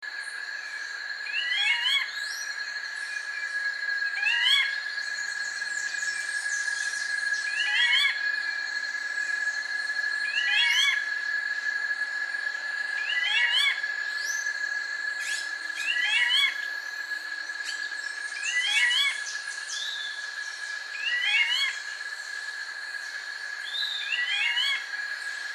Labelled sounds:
Spectacled Thrush (Turdus nudigenis)
- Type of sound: call
- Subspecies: nudigenis
- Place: Asa Wright Nature Center, Trinidad & Tobago
- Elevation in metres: 300
- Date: 2011-05-04